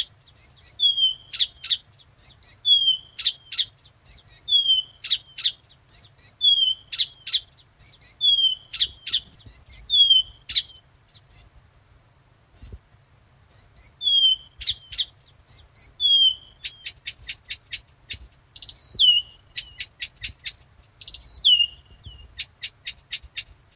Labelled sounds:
Blyth's Reed Warbler (Acrocephalus dumetorum)